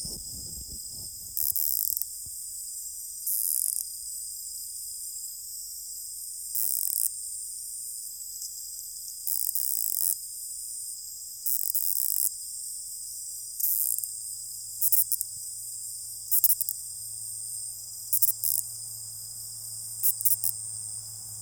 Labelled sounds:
Pacific Ducetia (Ducetia japonica)
- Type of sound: calling song
- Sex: male
- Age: adult
- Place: Queensland, Daintree (Cape Tribulation) National Park: Lync Heaven, Australia
- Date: 1997-10-31
- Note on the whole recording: Filename: duja9704.wav; tape: Fuji JP-IIx IECII/TypeII High (CrO2); tape no.: S4/1997; oder CH4148.; night